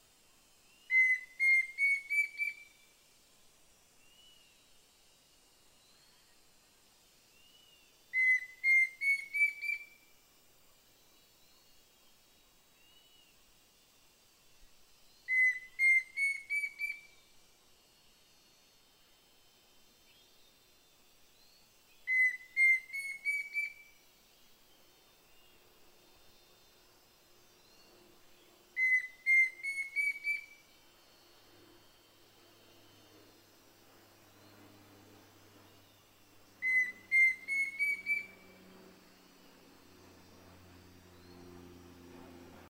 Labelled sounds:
Pheasant Cuckoo (Dromococcyx phasianellus)
- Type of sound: song